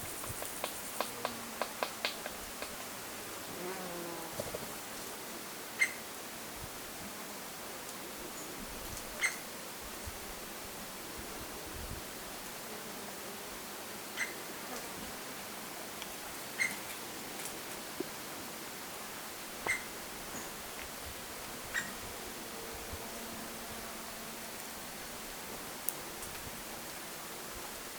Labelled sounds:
White-backed Woodpecker (Dendrocopos leucotos)